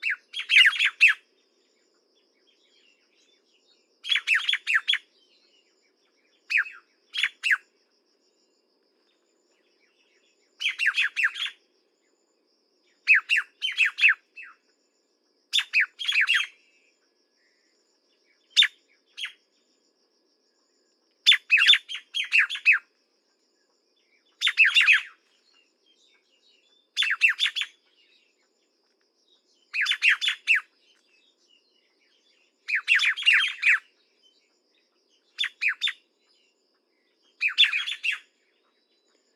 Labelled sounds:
Masked Laughingthrush (Pterorhinus perspicillatus)
- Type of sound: call